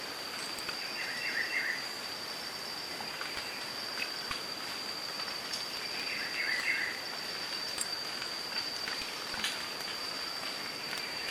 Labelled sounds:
Rufous-browed Peppershrike (Cyclarhis gujanensis)
- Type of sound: song
- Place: Taquaral de Goiás, Taquaral de Goiás, Goiás, Brazil
- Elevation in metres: 750
- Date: 2021-12-17 5:37